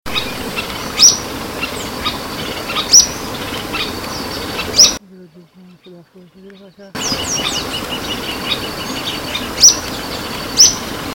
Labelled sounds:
Grey Elaenia (Myiopagis caniceps)
- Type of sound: call
- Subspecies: caniceps
- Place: Viçosa, Minas Gerais, Brazil
- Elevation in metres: 800
- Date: 2011-06-11 08:00